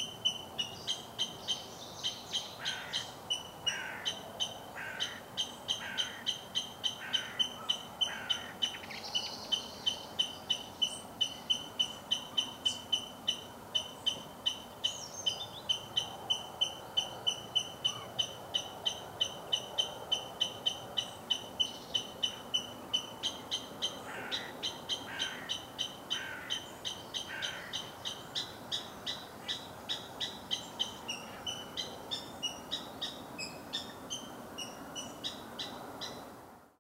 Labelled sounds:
Water Rail (Rallus aquaticus)
- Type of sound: call